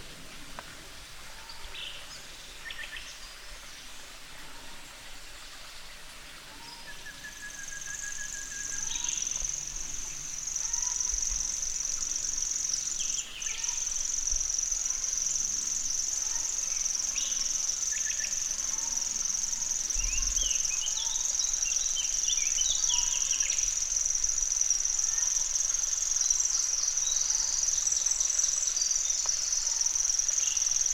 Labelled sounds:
Common Grasshopper Warbler (Locustella naevia)
- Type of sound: song